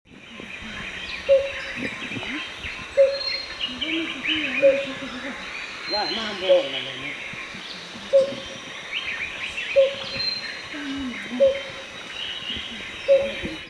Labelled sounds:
Yellow-billed Barbet (Trachyphonus purpuratus)
- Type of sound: call
- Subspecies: elgonensis
- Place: Ikuywa River, Kakamega Forest, Kenya
- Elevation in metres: 1600
- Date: 2017-03-30 07:50